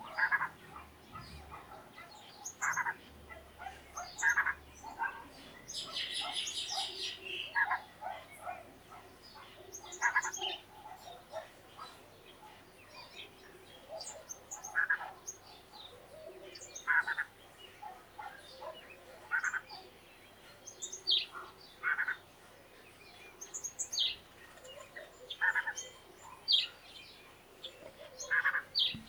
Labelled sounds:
Cape Robin-Chat (Cossypha caffra)
- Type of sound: call
- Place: Klerksdorp, Southern DC, North West, South Africa
- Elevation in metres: 1300
- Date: 2019-02-17 08:00
- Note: Call made early morn and just before dark. Bird was in shrub with thick foliage in garden